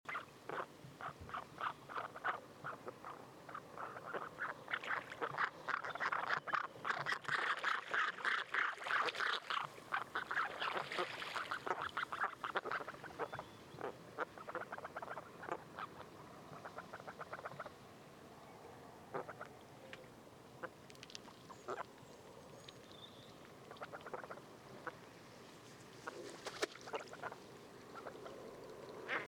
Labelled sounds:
Brant Goose (Branta bernicla)
- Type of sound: call
- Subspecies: hrota
- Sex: female, male
- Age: adult, juvenile
- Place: Caolas Diùranais, Cataibh, Na Gàidhealtachd, Scotland, United Kingdom
- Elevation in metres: 0
- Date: 2020-09-26 16:25
- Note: A flock of 15 birds, including 6 juveniles, feeding on an Ulva intestinalis bed on coastal habitat in Northwest Scotland. One of the birds was an adult colour-ringed bird from Dublin, so these are Canadian breeding Pale-bellied Brents